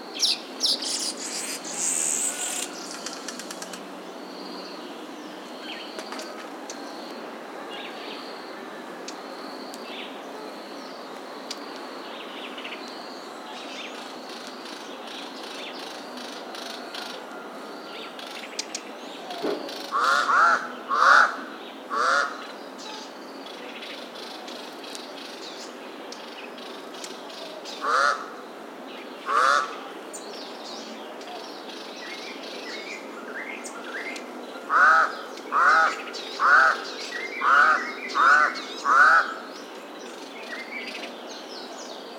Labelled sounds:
Pied Crow (Corvus albus)
- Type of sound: call